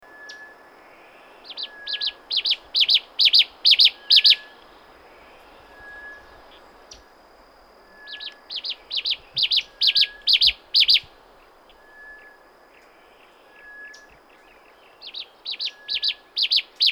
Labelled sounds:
Evergreen Forest Warbler (Bradypterus lopezi)
- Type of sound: song
- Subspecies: granti
- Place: Malawi - Luwawa Forest Lodge area, Mzimba, Northern Region, Malawi
- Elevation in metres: 1600
- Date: 2015-11-29 07:09
- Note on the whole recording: Same individual as on XC311835